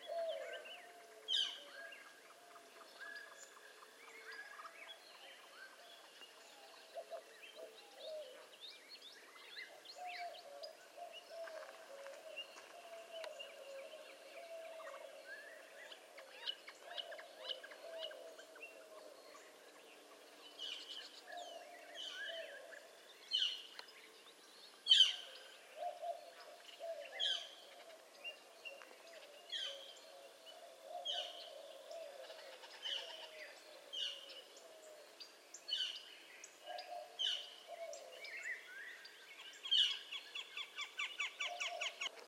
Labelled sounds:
Gilded Flicker (Colaptes chrysoides)
- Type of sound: call